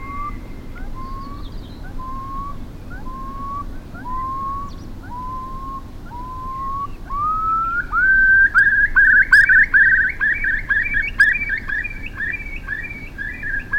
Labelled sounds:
Eurasian Curlew (Numenius arquata)